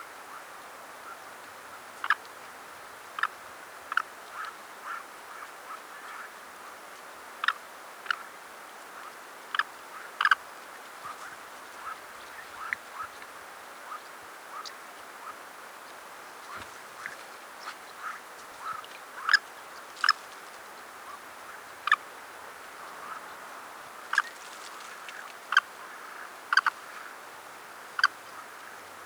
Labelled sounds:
Andean Goose (Chloephaga melanoptera)